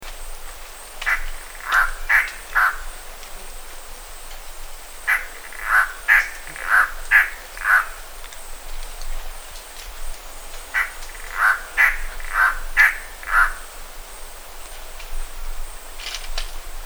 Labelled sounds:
Grey Antbird (Cercomacra cinerascens)
- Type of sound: song
- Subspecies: iterata
- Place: Abuna, BR, Brazil
- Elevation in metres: 110
- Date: 2015-11-08 09:30